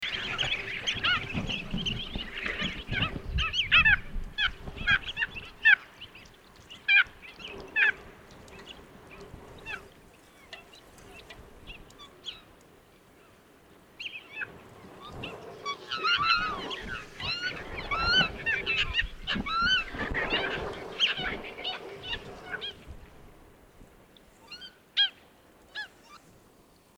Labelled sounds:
Banded Stilt (Cladorhynchus leucocephalus)
- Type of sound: call
- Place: Lake Elizabeth, Kerang, Victoria, Australia
- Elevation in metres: 70
- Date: 2016-01-12 15:50
- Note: calls from a flock of six or so birds flushing from the edge of a large, shallow saline lake